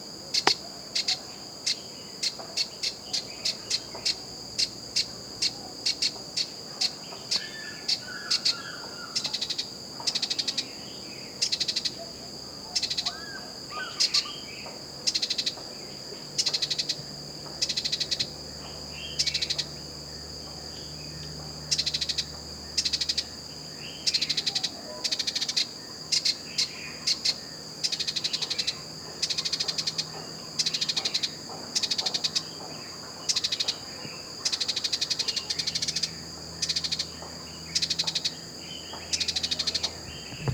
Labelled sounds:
Olive-bellied Sunbird (Cinnyris chloropygius)
- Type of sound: call
- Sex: male
- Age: adult
- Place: West Kolwa (near Kisumu), Kisumu Central, Kisumu County, Kenya
- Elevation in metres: 1100
- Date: 2023-06-07 07:00